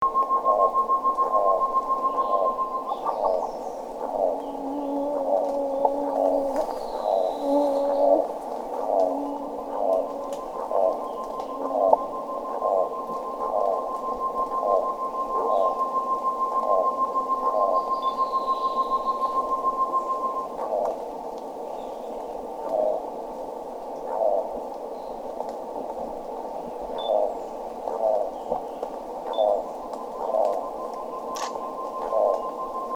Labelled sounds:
Spot-billed Toucanet (Selenidera maculirostris)
- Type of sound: call
- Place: São Miguel Arcanjo, São Paulo, Brazil
- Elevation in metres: 800
- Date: 2017-10-26 07:00
- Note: FCF2339 - Fonoteca Casa da Floresta